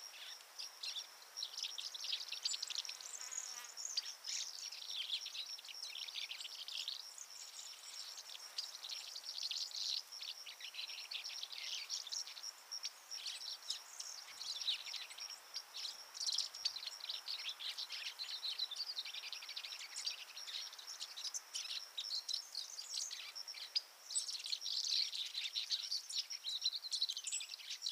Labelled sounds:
Brewer's Sparrow (Spizella breweri)
- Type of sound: song